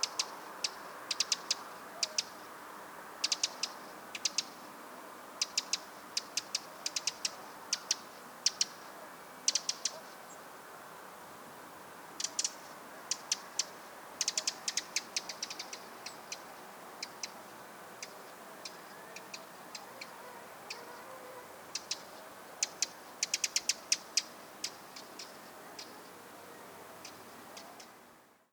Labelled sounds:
Eurasian Wren (Troglodytes troglodytes)
- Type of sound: alarm call